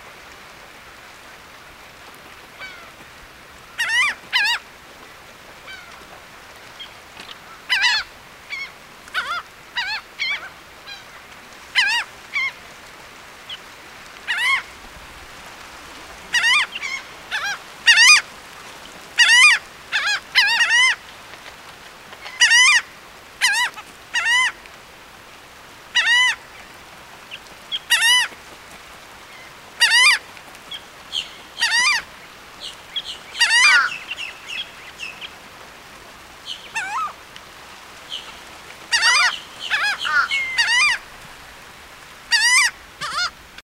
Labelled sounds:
Laughing Gull (Leucophaeus atricilla)
- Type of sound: call